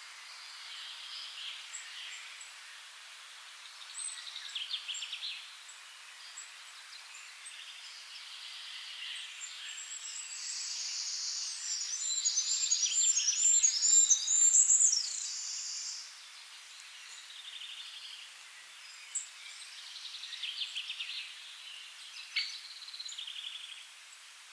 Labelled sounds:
Goldcrest (Regulus regulus)
- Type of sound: song